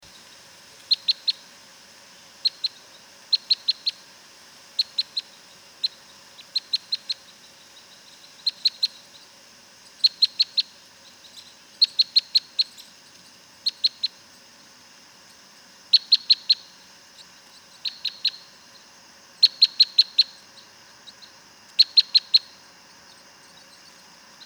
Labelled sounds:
Red Crossbill (Loxia curvirostra)
- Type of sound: call, flight call
- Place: Milford Town (near Brookline), Hillsborough County, New Hampshire Palmer Bartel Conservation Land, United States
- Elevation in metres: 110
- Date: 2020-08-15 09:30